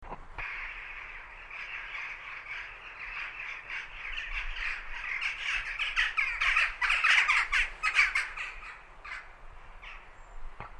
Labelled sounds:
Western Jackdaw (Coloeus monedula)
- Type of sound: flight call
- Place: Genneper Parken, Eindhoven, Noord-Brabant, Netherlands
- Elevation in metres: 20
- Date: 2017-01-29 17:13